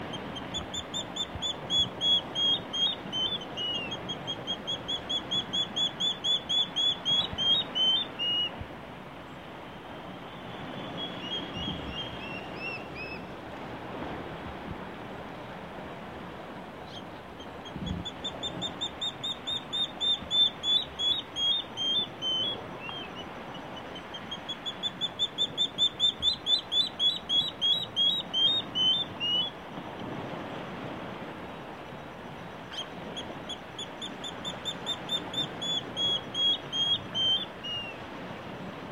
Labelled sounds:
Water Thick-knee (Burhinus vermiculatus)
- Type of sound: song
- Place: Lazy Lagoon, Ras Kutani, Tanzania
- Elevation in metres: 3
- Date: 2011-12-10 22:00
- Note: Zoom H4n Røde videoMic